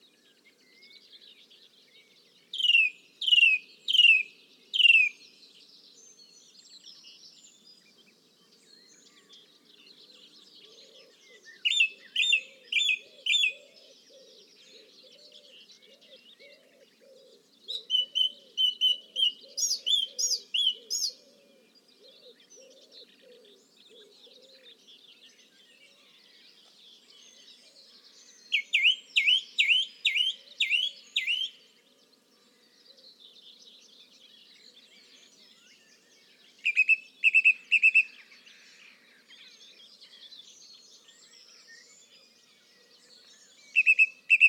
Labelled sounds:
Song Thrush (Turdus philomelos)
- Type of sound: song
- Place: Wrabness Nature reserve, Essex, England, United Kingdom
- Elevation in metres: 0
- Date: 2022-06-02 07:30